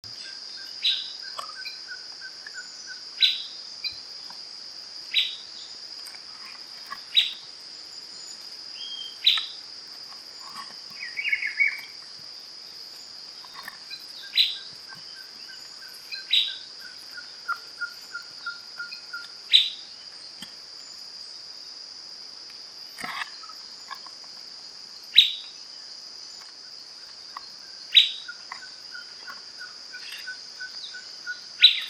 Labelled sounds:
Olivaceous Woodcreeper (Sittasomus griseicapillus)
- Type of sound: alarm call
- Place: Nerópolis, Goiás, Brazil
- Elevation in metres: 850
- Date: 2018-01-11 08:09